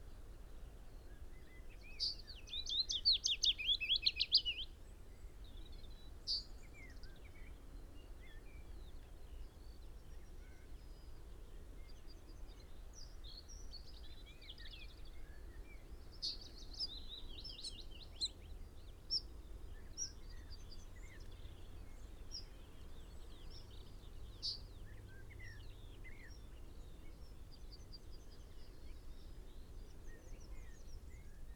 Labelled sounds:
Willow Warbler (Phylloscopus trochilus)